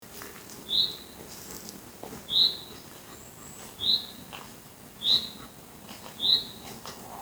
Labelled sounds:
Common Chaffinch (Fringilla coelebs)
- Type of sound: call, rain call
- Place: Moyenmoutier, France
- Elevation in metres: 420
- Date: 2023-07-20 20:30